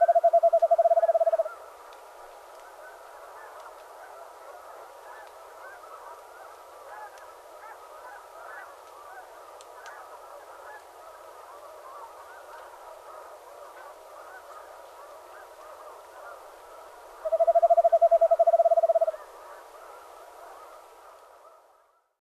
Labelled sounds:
Eastern Screech Owl (Megascops asio)
- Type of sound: song